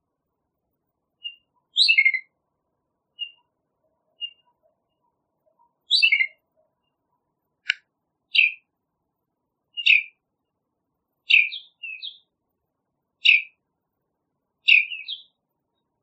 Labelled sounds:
Northern Mockingbird (Mimus polyglottos)
- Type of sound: call